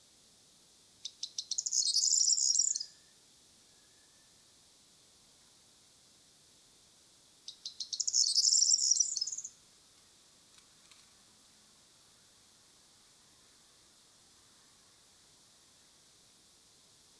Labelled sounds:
Corn Bunting (Emberiza calandra)
- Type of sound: song